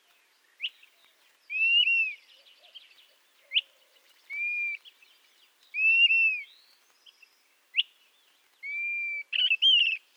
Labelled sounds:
Dusky-capped Flycatcher (Myiarchus tuberculifer)
- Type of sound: dawn song